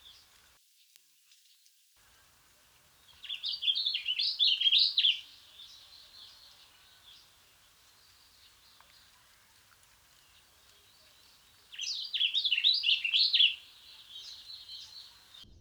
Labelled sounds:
Warbling Vireo (Vireo gilvus)
- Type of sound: song